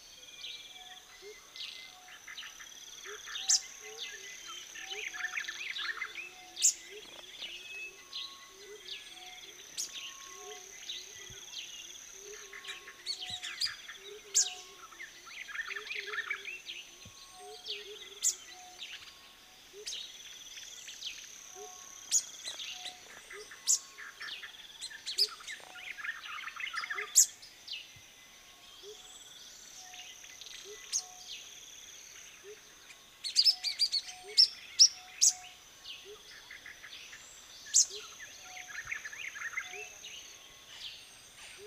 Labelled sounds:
Sierra Leone Prinia (Schistolais leontica)